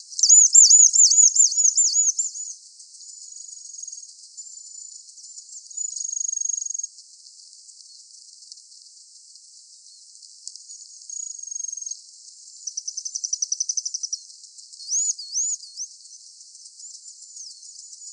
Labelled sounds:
Indochinese Bush Lark (Mirafra erythrocephala)
- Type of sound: song
- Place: Muang Pattaya, Amphoe Bang Lamung, Chang Wat Chon Buri, Thailand
- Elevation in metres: 40
- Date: 2017-02-02 15:00